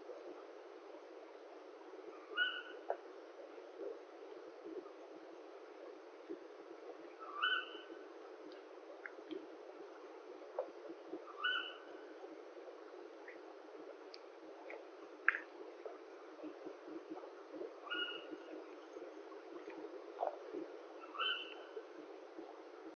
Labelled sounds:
Tawny Owl (Strix aluco)
- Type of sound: call